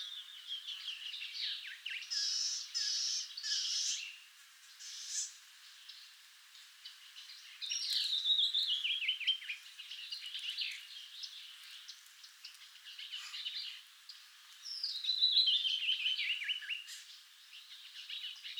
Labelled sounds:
Canyon Wren (Catherpes mexicanus)